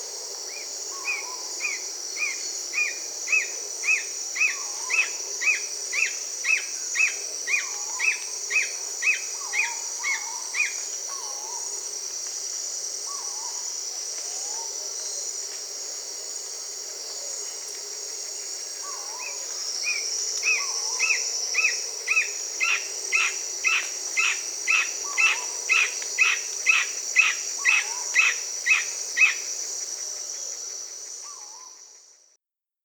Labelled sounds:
Brown Nunlet (Nonnula brunnea)
- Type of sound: song